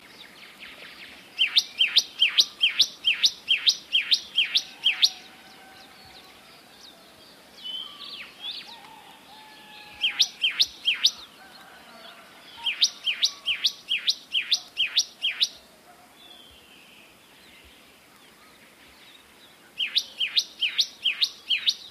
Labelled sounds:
Broad-billed Flycatcher (Myiagra ruficollis)
- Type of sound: song
- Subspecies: ruficollis
- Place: Daurendale, Roti island, Nusa Tenggara, Indonesia
- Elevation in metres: 50
- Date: 2004-12-19 09:00